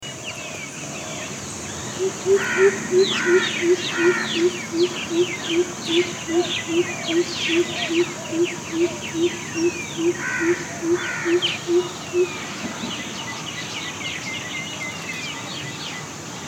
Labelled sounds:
Greater Coucal (Centropus sinensis)
- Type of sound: song
- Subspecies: sinensis
- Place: Digboi Oilfields, Assam, India
- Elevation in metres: 180
- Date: 2013-04-05 06:30
- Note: single song phrase